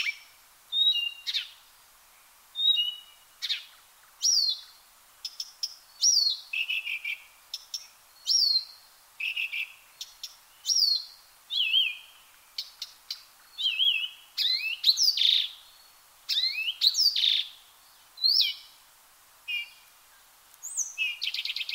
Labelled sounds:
Blyth's Reed Warbler (Acrocephalus dumetorum)